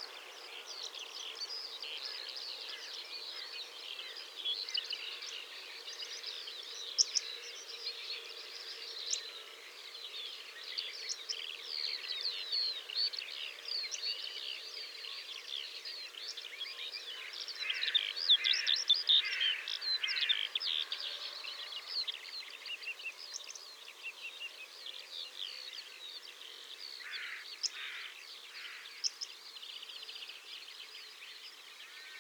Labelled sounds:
Corn Bunting (Emberiza calandra)